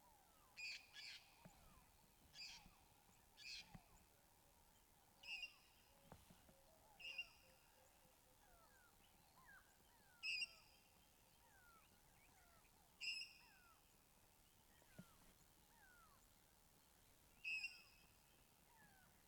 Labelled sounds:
Brown-necked Parrot (Poicephalus fuscicollis)
- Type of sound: flight call
- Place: Nanzhila plains, Kafue National Park, Southern Province, Zambia
- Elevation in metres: 1000
- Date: 2022-05-16 07:00
- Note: A pair of parrots calling while circling around a nest site in the top of a dead Ilala palm